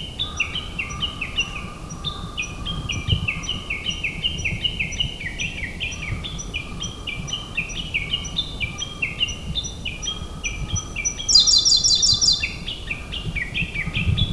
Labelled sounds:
Siberian Blue Robin (Larvivora cyane)